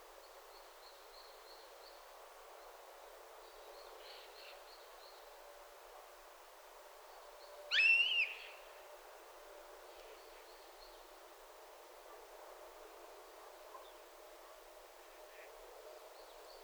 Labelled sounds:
Eurasian Jay (Garrulus glandarius)